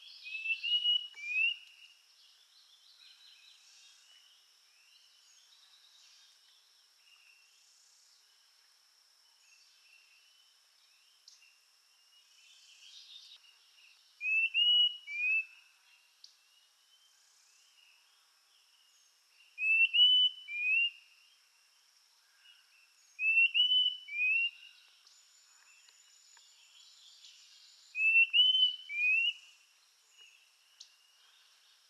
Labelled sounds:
Greater Pewee (Contopus pertinax)